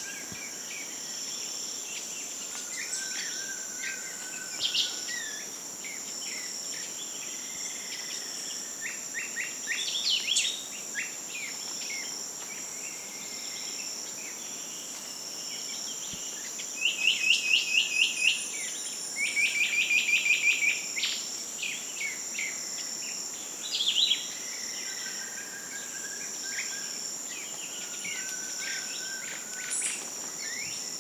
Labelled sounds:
Cinereous Antshrike (Thamnomanes caesius)
- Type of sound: call